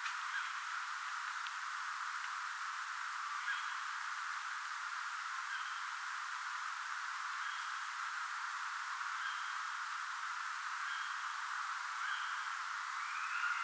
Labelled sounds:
Tawny Owl (Strix aluco)
- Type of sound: call